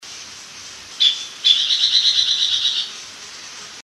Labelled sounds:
White-spotted Woodpecker (Veniliornis spilogaster)
- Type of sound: song
- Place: Guacuri, Itupeva, São Paulo, Brazil
- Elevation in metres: 750
- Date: 2020-04-04 11:31
- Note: DCB 805-10a